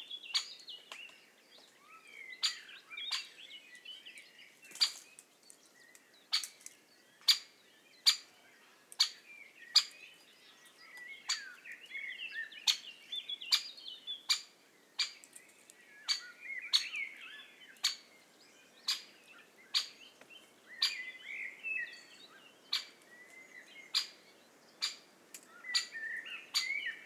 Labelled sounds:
Great Spotted Woodpecker (Dendrocopos major)
- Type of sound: call